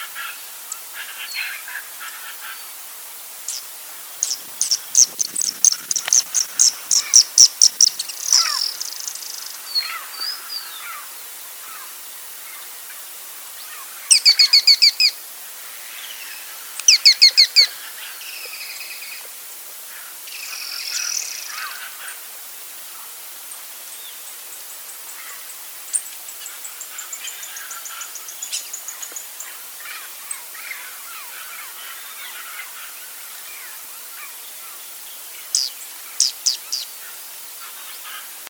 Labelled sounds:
Short-billed Canastero (Asthenes baeri)